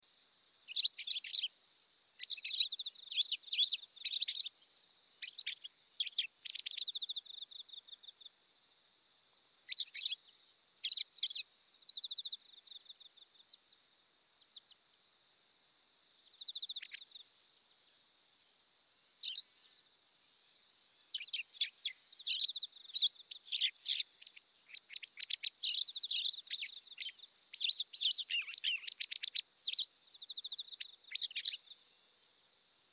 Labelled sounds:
White Wagtail (Motacilla alba)
- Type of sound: song
- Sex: male
- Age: adult
- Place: Cape Nanhui, China
- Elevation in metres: 0
- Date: 2019-09-08 08:00